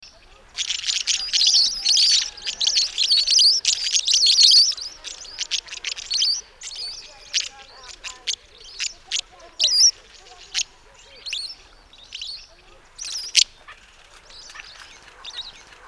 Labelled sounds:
Black-winged Lovebird (Agapornis taranta)
- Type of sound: call
- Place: Jemma Valley, Ethiopia
- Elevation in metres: 1500
- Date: 2014-12-20 07:10
- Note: calls from a small flock of birds perched on some small bushes on a very steep, rocky slope with dense brush